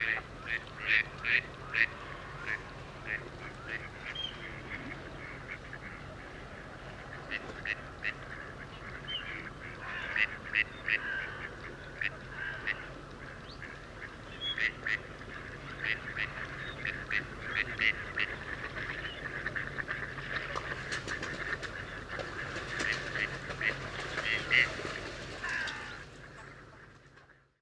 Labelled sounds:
Gadwall (Mareca strepera)
- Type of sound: call
- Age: adult
- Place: Tierra de Campos (near Villafáfila), Zamora, Castile and León, Spain
- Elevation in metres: 700
- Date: 2023-12-15 17:00
- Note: Gadwalls swimming in the lagoon, along with hundreds of other ducks. Villafafila lagoons Natural Reserve